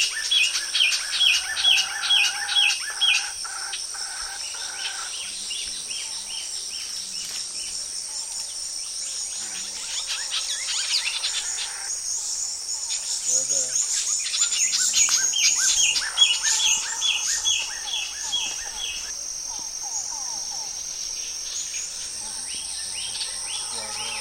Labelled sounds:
Brown Tit-Babbler (Macronus striaticeps)
- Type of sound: call